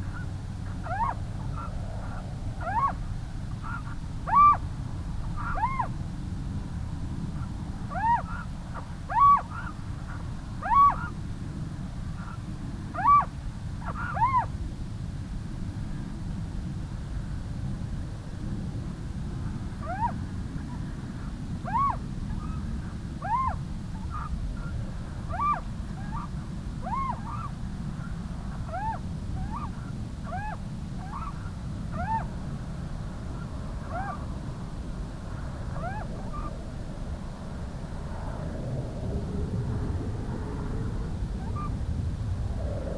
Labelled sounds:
Little Owl (Athene noctua)